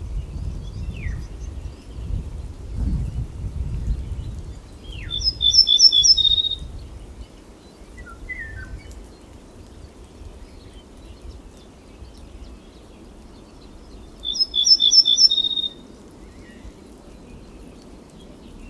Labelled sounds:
Ortolan Bunting (Emberiza hortulana)
- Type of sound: song